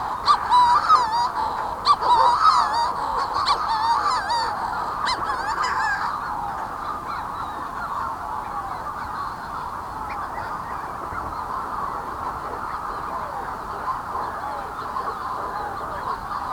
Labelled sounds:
Manx Shearwater (Puffinus puffinus)